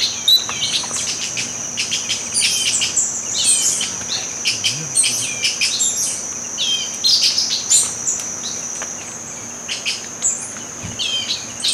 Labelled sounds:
Buff-fronted Foliage-gleaner (Dendroma rufa)
- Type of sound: call